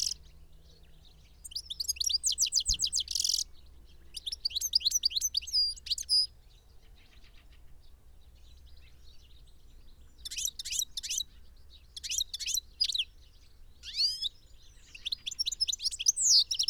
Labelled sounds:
European Goldfinch (Carduelis carduelis)